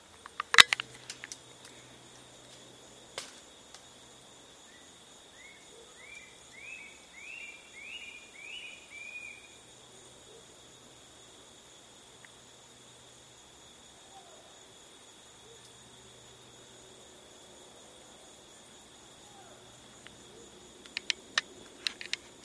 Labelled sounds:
Bright-rumped Attila (Attila spadiceus)
- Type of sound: song
- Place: Simacota, Santander, Colombia
- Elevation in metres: 130
- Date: 2016-02-27 17:00
- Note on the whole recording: Heard at forest interior in a small forest fragment. In the same forest plot was captured on a mist net in forest interior a male of Cnipodectes subrunneus. Recording distance was aprox 10 meters